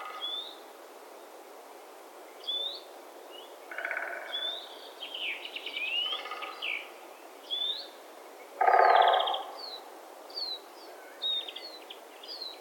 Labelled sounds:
Great Spotted Woodpecker (Dendrocopos major)